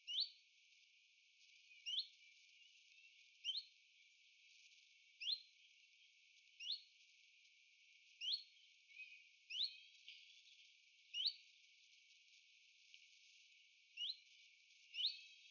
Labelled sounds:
Common Chiffchaff (Phylloscopus collybita)